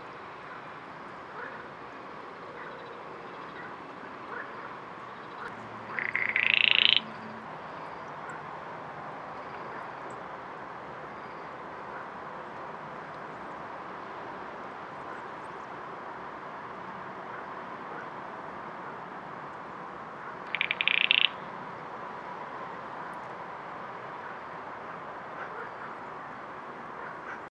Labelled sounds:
Baillon's Crake (Zapornia pusilla)
- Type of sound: song